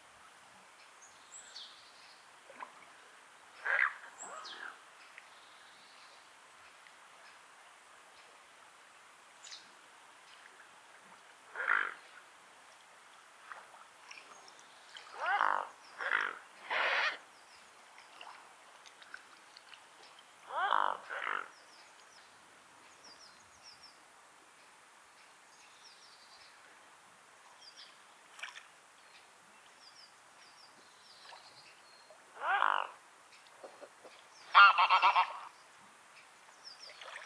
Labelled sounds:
Mute Swan (Cygnus olor)
- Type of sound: call